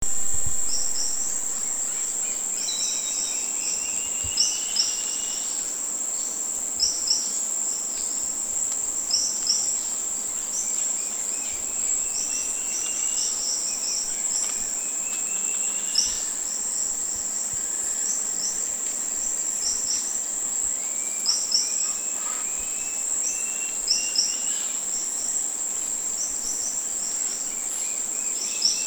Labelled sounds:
Blue-necked Jacamar (Galbula cyanicollis)
- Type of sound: song
- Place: Cujubim, Rondônia, Brazil
- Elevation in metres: 110
- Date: 2014-11-11 06:30
- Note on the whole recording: FCF1157 - Fonoteca Casa da Floresta